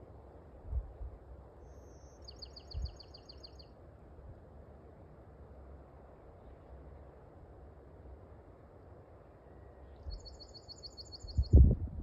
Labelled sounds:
Bachman's Sparrow (Peucaea aestivalis)
- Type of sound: song
- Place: Archbold Biological Station, Highlands County, Florida, United States
- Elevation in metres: 40
- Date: 2022-03-21